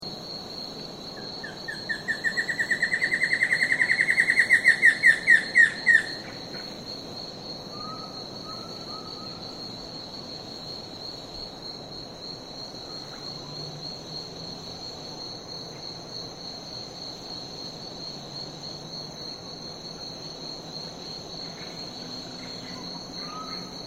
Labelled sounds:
Buff-throated Woodcreeper (Xiphorhynchus guttatus)
- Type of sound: song
- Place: Hotel El Puente, Villa Tunari, Cochabamba, Bolivia
- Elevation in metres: 350
- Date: 1992-12-17 7:00